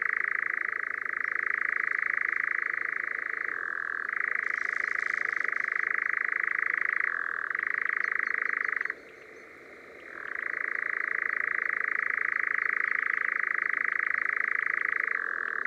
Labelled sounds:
European Nightjar (Caprimulgus europaeus)
- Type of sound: song